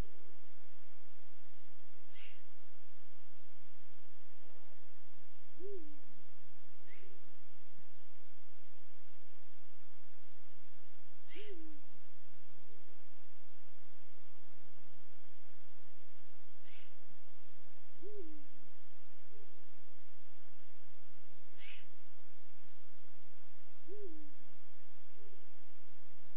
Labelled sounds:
Eurasian Eagle-Owl (Bubo bubo)